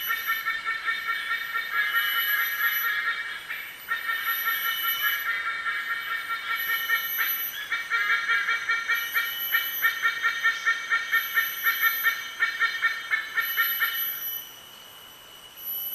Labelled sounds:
White-bellied Sea Eagle (Haliaeetus leucogaster)
- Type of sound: call
- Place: Penang Island (near Tanjung Bungah), Penang NP, Malaysia
- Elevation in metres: 50
- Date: 2020-02-09 15:00
- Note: secondary growth forest